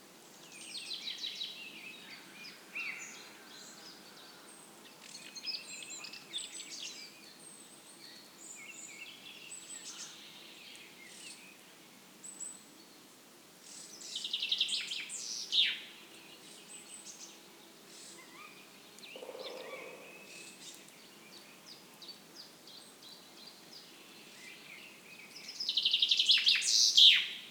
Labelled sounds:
Common Chaffinch (Fringilla coelebs)
- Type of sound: song